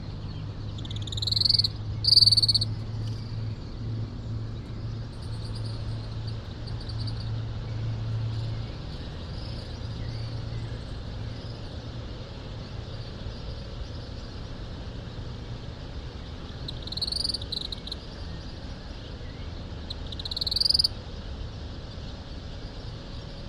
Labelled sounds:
Tropical Kingbird (Tyrannus melancholicus)
- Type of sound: song
- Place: Centro administrativo colonia diezmo, Colima, Colima, Colima, Mexico
- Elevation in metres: 600
- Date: 2016-05-19 06:30